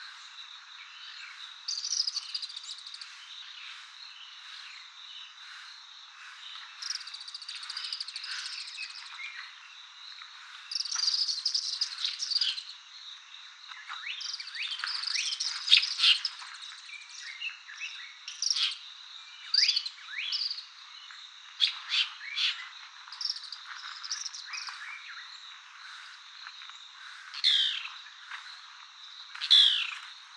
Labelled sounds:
African Palm Swift (Cypsiurus parvus)
- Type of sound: flight call
- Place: Masvingo, Masvingo Province, Zimbabwe
- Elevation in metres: 1100
- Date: 2019-12-09 06:30